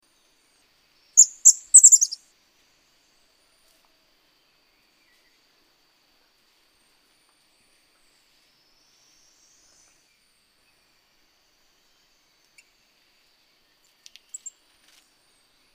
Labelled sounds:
Roraiman Flycatcher (Myiophobus roraimae)
- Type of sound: call, song
- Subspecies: rufipennis
- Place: Puerto Minero, Zamora-Chinchipe, Ecuador
- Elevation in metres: 1400
- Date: 2012-04-07 07:00
- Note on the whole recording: response to playback from a single individual in somewhat stunted forest on the edge of taller foothill forest. The bird was singing from a perch about 3m up, and would change perches between songs. Quiet calls heard at 12.5s, 14s (also bill clapping), 28s, and 58s